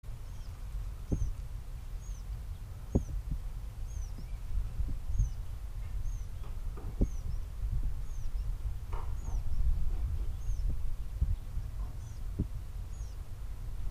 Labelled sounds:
European Crested Tit (Lophophanes cristatus)
- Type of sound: call
- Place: lora del río, sevilla, andalucía, Spain
- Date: 2014-03-15